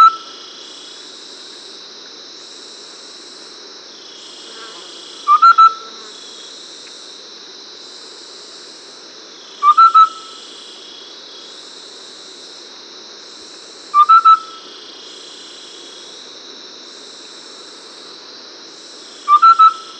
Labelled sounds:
Streak-breasted Scimitar Babbler (Pomatorhinus ruficollis)
- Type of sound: call